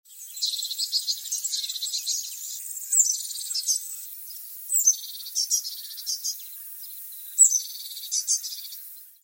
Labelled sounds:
Eurasian Blue Tit (Cyanistes caeruleus)
- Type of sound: song
- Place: Estuário do Âncora, Caminha, Viana do Castelo, Portugal
- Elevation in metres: 0
- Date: 2022-06-04 18:18